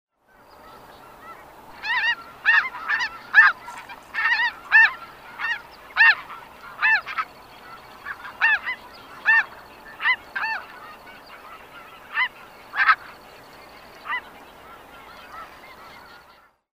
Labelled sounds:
Snow Goose (Anser caerulescens)
- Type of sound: flight call
- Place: Vendel Road, Salton Sea NWR, Brawley, Imperial County, California, United States
- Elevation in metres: -70
- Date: 2018-01-30 10:00